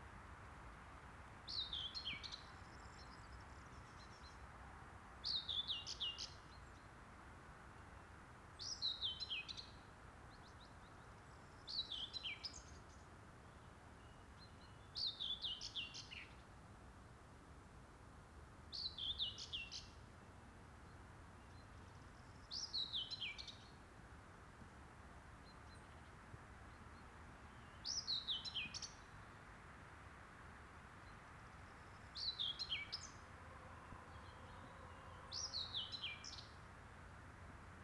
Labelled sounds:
Common Whitethroat (Curruca communis)
- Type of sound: song